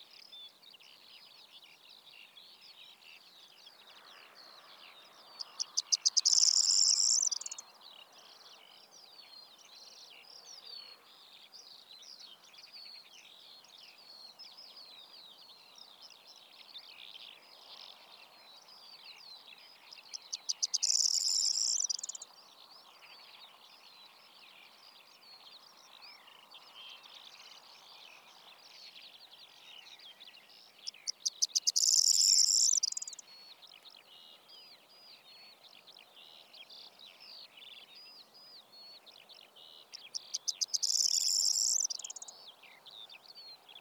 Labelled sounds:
Corn Bunting (Emberiza calandra)
- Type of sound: song